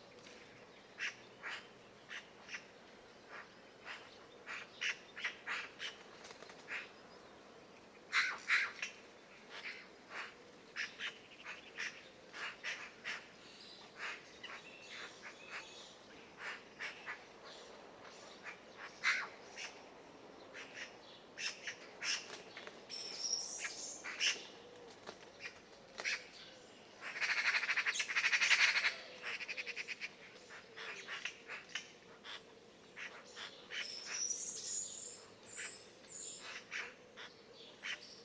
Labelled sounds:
Eurasian Magpie (Pica pica)
- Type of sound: call